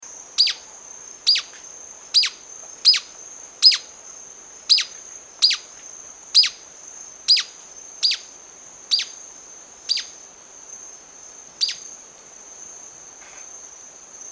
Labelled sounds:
Golden-crowned Flycatcher (Myiodynastes chrysocephalus)
- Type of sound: call
- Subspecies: minor
- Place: Cerro Pirre (ridge), Panama
- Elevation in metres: 1100
- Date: 2016-12-13